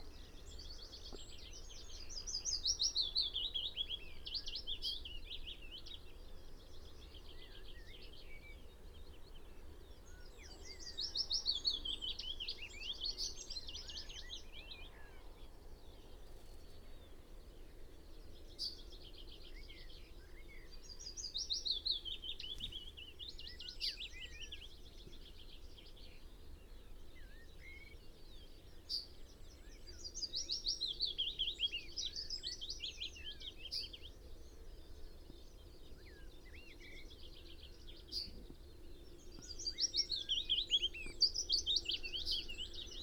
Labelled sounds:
Willow Warbler (Phylloscopus trochilus)
- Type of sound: song